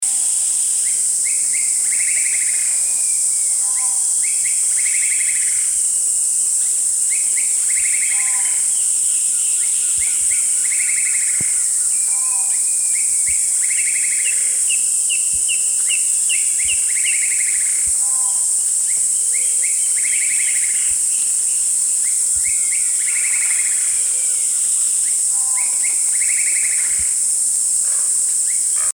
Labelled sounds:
Brown-rumped Foliage-gleaner (Automolus melanopezus)
- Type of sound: song
- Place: Ramal do Noca, Rio Branco, Acre, Brazil
- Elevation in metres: 200
- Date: 2018-08-08 08:00